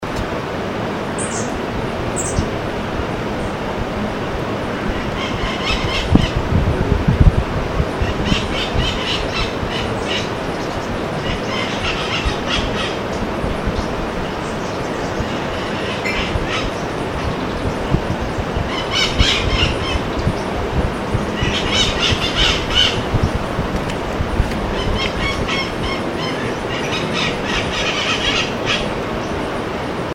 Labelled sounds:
White-eyed Parakeet (Psittacara leucophthalmus)
- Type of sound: song
- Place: San Pedro (i.e. Cock of the Rock Lodge), Manu Road (1500-1700), Peru
- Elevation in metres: 1200
- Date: 2011-11-11 08:00